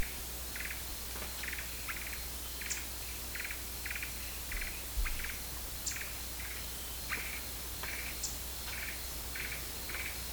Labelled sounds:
Grey-breasted Wood Wren (Henicorhina leucophrys)
- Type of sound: call
- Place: Parque Regional Barbas-Bremen, Filandia, Quindio. Sector Bremen-La Popa, Colombia
- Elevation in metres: 1800
- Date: 2007-11-12 07:20
- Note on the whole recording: Ref: OHM005B 2752. Third part of XC130119. Two birds in Scrub. Low Montane Forest. 25m distace to Mic. Natural Vocalization